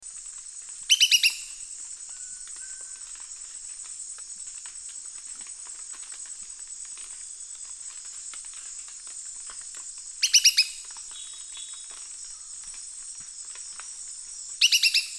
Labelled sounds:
Tschudi's Woodcreeper (Xiphorhynchus chunchotambo)
- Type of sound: call
- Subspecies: napensis
- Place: Yasuní Research Station, Parque Nacional Yasuní, Orellana, Ecuador
- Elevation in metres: 250
- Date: 2011-01-10 17:00